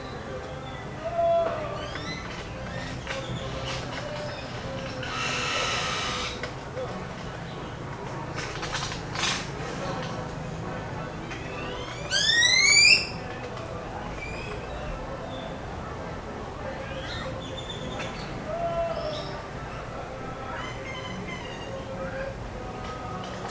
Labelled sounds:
Great-tailed Grackle (Quiscalus mexicanus)